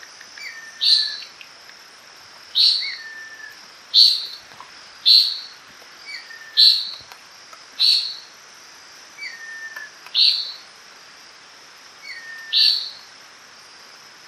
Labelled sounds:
Pale-browed Treehunter (Cichlocolaptes leucophrus)
- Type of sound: call
- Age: adult
- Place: Joinville, Santa Catarina, Brazil
- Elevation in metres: 180
- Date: 2020-02-13 7:47